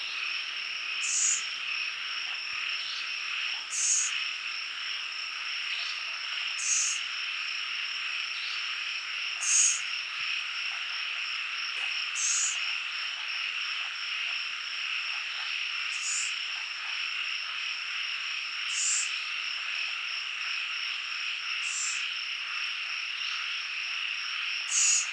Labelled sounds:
Collared Scops Owl (Otus lettia)
- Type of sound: begging call, call
- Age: juvenile
- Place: Yongchang Elementary School, Taiwan
- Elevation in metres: 240
- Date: 2021-05-06 21:00